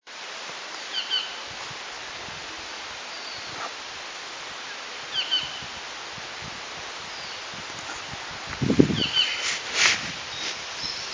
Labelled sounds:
Eurasian Golden Oriole (Oriolus oriolus)
- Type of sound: call
- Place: Kholm, Kholmsky District, Novgorodskaya oblast', Russian Federation
- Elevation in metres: 70
- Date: 2023-07-23 12:22